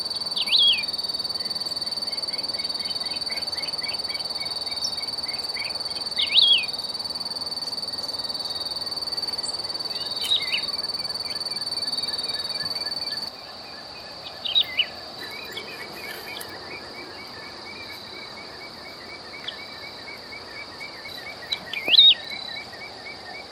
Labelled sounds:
Wedge-tailed Grass Finch (Emberizoides herbicola)
- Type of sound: song
- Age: adult
- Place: Parque Estadual Altamiro de Moura Pacheco, Goianápolis, Goiás, Brazil
- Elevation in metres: 800
- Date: 2021-05-27 7:45